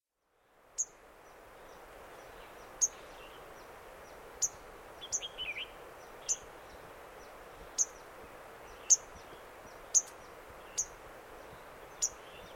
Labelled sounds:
Grey-sided Bush Warbler (Cettia brunnifrons)
- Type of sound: call, song
- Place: VanGhat Lodge, Marchula, Pauri Garhwal, Uttarakhand, India
- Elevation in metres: 550
- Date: 2017-01-03 14:00
- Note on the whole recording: Bird calling from dense Lantana scrub and eventually singing in response to playback